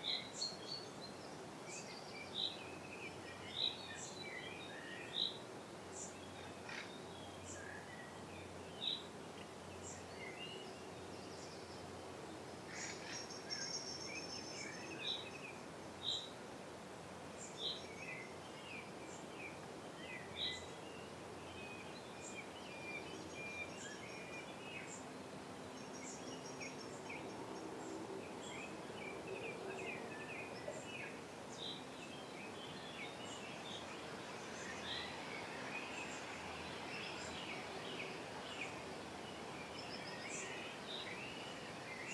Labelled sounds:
Common Chaffinch (Fringilla coelebs)
- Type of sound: call